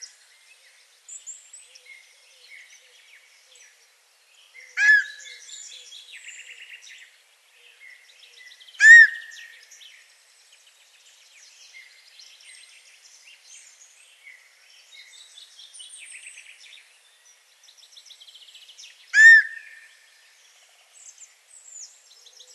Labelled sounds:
Greater Spotted Eagle (Clanga clanga)
- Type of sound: call